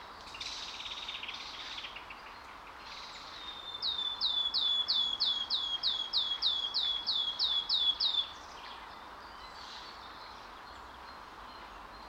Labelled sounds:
Wood Warbler (Phylloscopus sibilatrix)
- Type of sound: song